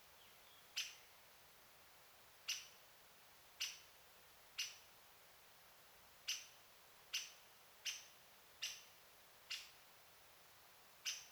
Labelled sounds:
Great Spotted Woodpecker (Dendrocopos major)